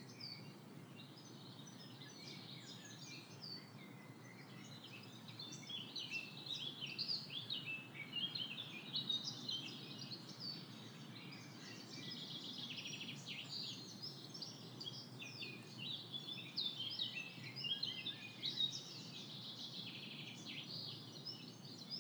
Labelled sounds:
Eurasian Blackcap (Sylvia atricapilla)